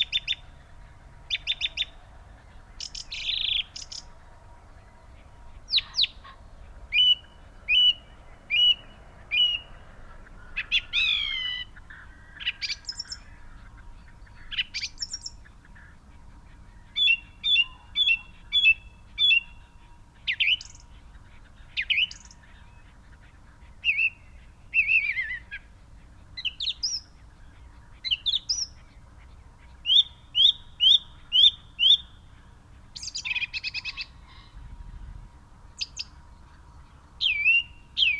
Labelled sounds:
Song Thrush (Turdus philomelos)
- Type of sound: song